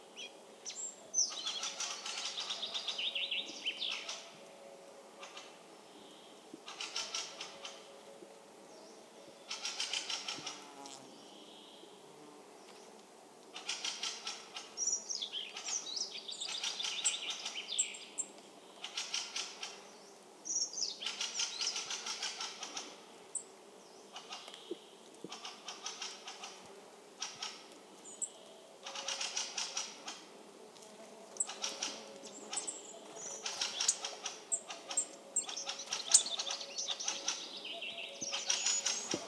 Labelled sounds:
Asian Brown Flycatcher (Muscicapa dauurica)
- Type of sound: song
- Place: Mirnoye, Turukhansky District, Krasnoyarsk Krai, Russian Federation
- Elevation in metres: 20
- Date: 2017-06-06 09:30